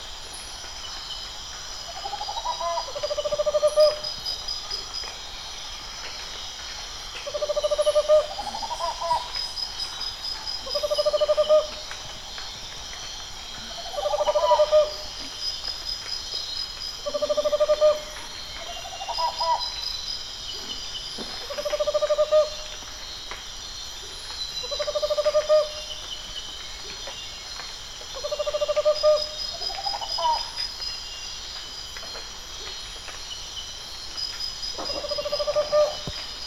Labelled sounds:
Tropical Screech Owl (Megascops choliba)
- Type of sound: song
- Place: Gareno Lodge, Napo, Ecuador
- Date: 2006-02-17 06:00
- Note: ID certainty 100%. (Archiv. tape 192 side B track 8 seq. A)